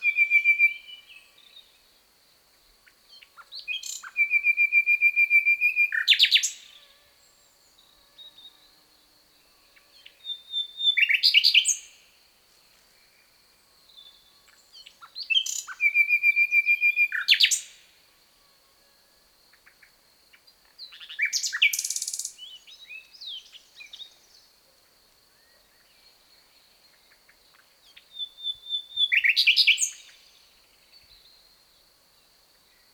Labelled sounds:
Common Nightingale (Luscinia megarhynchos)
- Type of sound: song